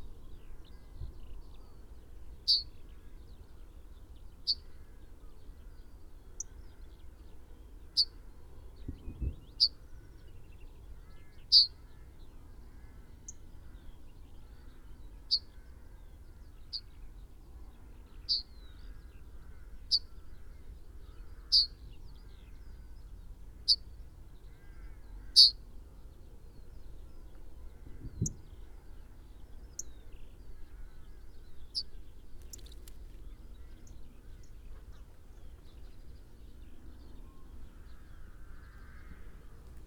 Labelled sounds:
Yellowhammer (Emberiza citrinella)